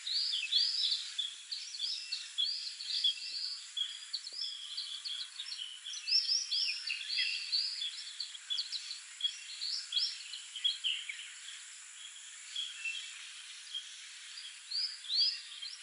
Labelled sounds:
Scarlet Minivet (Pericrocotus speciosus)
- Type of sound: song